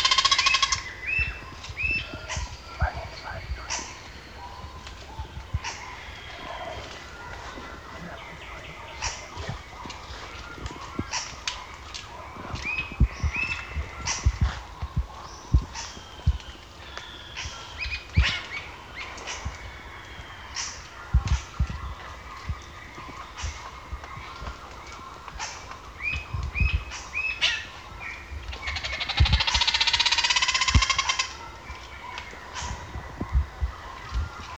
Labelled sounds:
Peruvian Recurvebill (Syndactyla ucayalae)